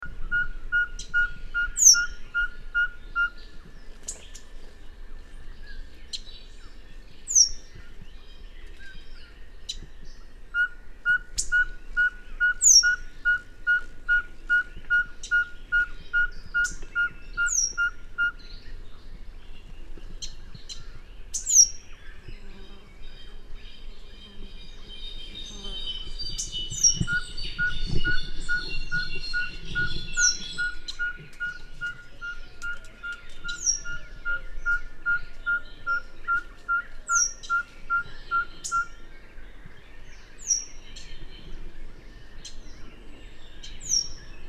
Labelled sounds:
Fan-tailed Warbler (Basileuterus lachrymosus)
- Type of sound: call
- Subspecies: tephrus
- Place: Reserva Ecológica Sierra de San Juan--La Noria, Nayarit, Mexico
- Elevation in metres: 1300
- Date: 2019-04-26 09:56
- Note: responding to Colima Pygmy-Owl, which was itself RPB